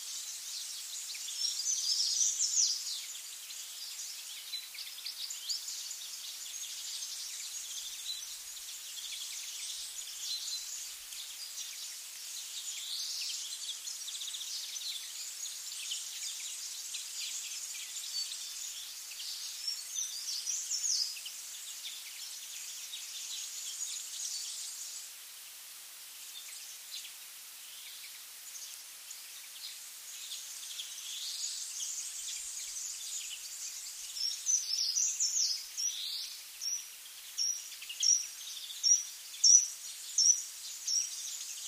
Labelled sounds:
European Serin (Serinus serinus)
- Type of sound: song